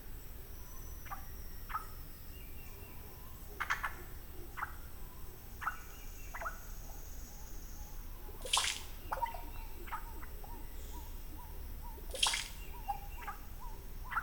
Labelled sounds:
Chestnut-headed Oropendola (Psarocolius wagleri)